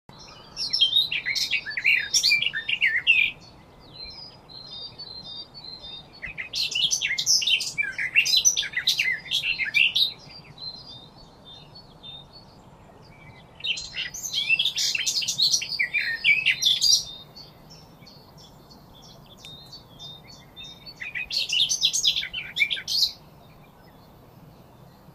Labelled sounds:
Garden Warbler (Sylvia borin)
- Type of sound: song
- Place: Dahme-Spreewald (near Heidesee), Brandenburg, Germany
- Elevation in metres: 40
- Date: 2015-05-11 07:50